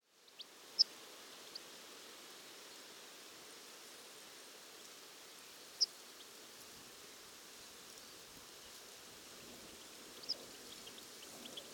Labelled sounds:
Corn Bunting (Emberiza calandra)
- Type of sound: call
- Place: Corsica Regional Park (near Corte), Haute-Corse, Corse, France
- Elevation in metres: 650
- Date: 2021-06-26 12:00